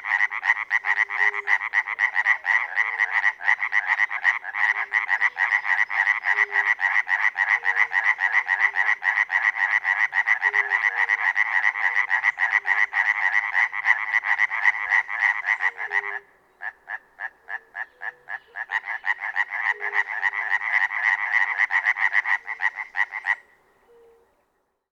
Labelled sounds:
Common Tree Frog (Hyla arborea)
- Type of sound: advertisement call